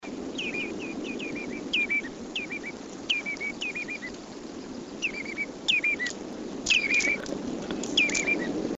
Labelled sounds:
Common Redshank (Tringa totanus)
- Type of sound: flight call
- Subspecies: totanus
- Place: Oued Massa, Morocco
- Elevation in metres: 0
- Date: 2008-09-12